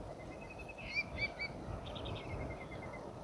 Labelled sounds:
Eurasian Whimbrel (Numenius phaeopus)
- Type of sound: flight call
- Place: Moncarapacho, Olhão, Faro District, Portugal
- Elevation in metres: 0
- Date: 2022-04-24 09:00